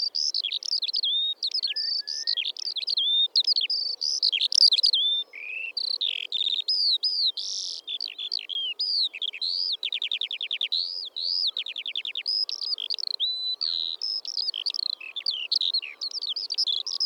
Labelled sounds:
Eurasian Skylark (Alauda arvensis)
- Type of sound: song